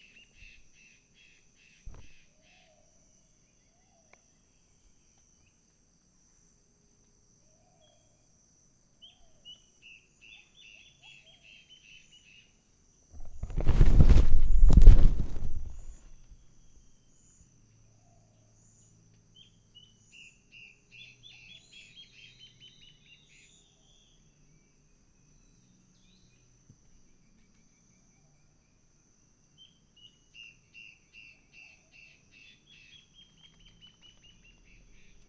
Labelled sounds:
Yellow-browed Antbird (Hypocnemis hypoxantha)
- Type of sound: song